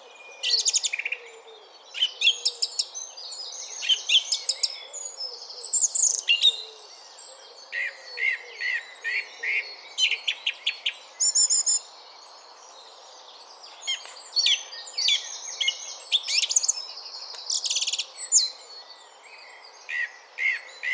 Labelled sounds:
Song Thrush (Turdus philomelos)
- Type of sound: song